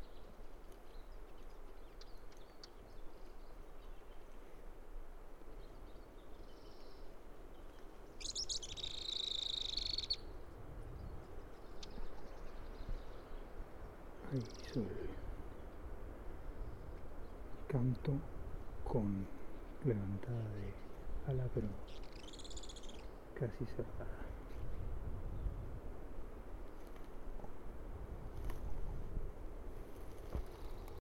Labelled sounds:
Buff-winged Cinclodes (Cinclodes fuscus)